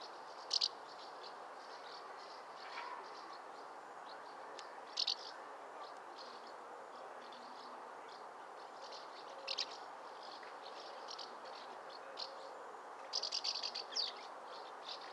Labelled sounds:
Common House Martin (Delichon urbicum)
- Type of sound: flight call